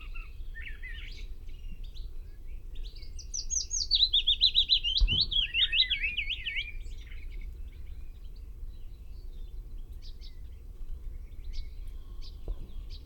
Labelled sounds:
Willow Warbler (Phylloscopus trochilus)
- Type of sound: song